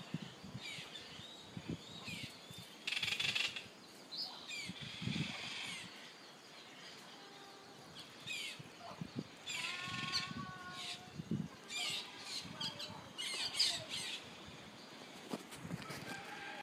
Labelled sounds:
Atoll Starling (Aplonis feadensis)
- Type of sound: call